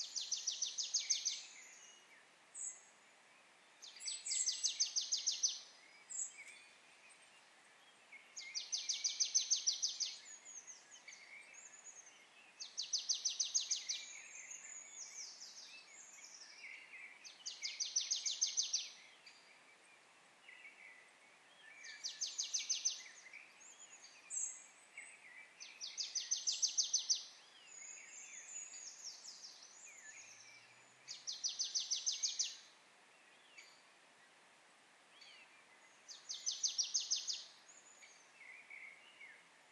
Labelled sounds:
Marsh Tit (Poecile palustris)
- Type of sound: song